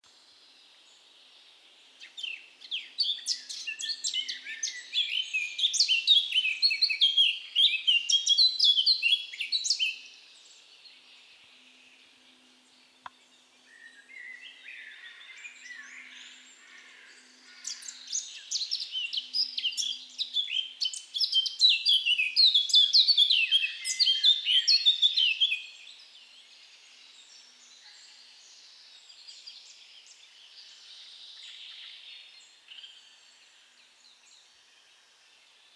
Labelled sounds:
Eurasian Blackcap (Sylvia atricapilla)
- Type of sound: song
- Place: Berlin, Spandau Forest, Germany
- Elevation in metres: 30
- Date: 2020-06-05 10:51
- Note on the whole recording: Near "Teufelsbruch"